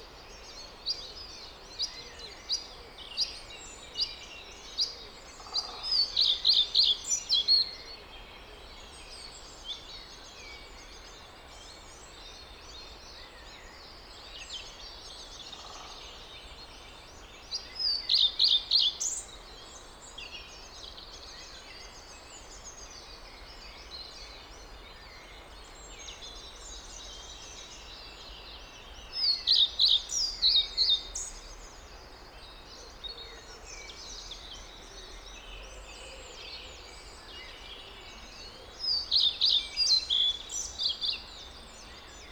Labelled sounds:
European Pied Flycatcher (Ficedula hypoleuca)
- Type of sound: song